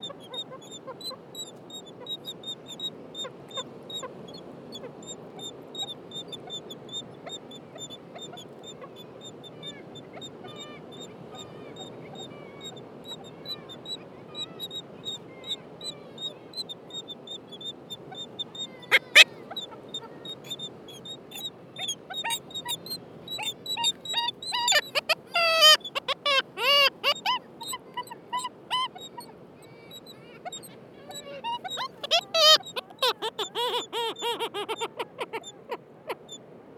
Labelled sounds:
Black-legged Kittiwake (Rissa tridactyla)
- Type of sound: copulation
- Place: Northumberland, England, United Kingdom
- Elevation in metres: 10
- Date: 1998-05-22 14:00